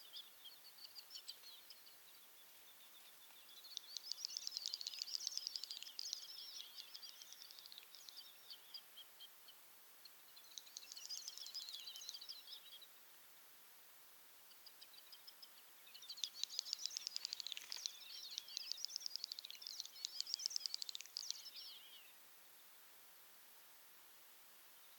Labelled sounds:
Great Snipe (Gallinago media)
- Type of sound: song